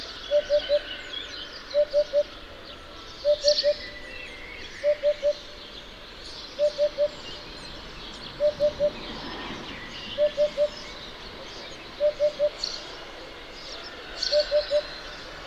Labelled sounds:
Eurasian Hoopoe (Upupa epops)
- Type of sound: song
- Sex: male
- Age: adult
- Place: Arrondissement de Parthenay (near Vasles), Deux-Sèvres, Nouvelle-Aquitaine, France
- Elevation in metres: 160
- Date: 2023-06-15 07:00